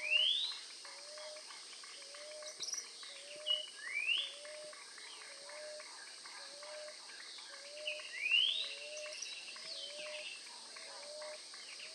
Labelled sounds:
Common Ground Dove (Columbina passerina)
- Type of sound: song